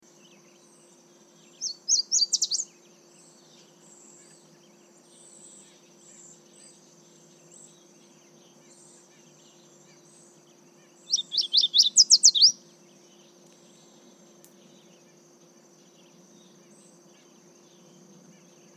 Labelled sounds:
American Yellow Warbler (Setophaga aestiva)
- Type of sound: song
- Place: Beaver Brook Association Old City Trailhead (near Hollis), Hillsborough County, New Hampshire, United States
- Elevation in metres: 90
- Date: 2019-08-04 08:30